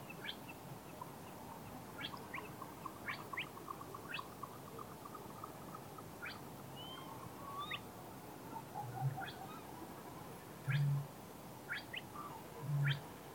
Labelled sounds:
Jack Snipe (Lymnocryptes minimus)
- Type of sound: song
- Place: Bagna Rozwarowskie, Poland
- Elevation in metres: 0
- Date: 2021-04-28 21:30